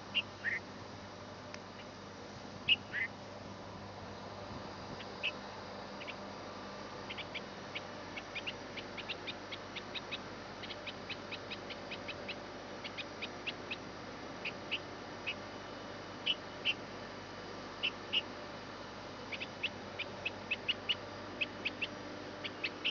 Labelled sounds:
Red-vented Bulbul (Pycnonotus cafer)